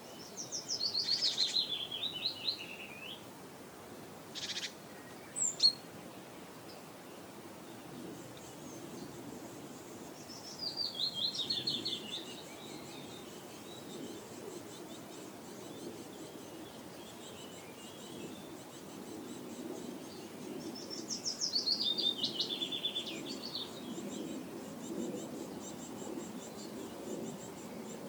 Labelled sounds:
Willow Warbler (Phylloscopus trochilus)
- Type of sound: song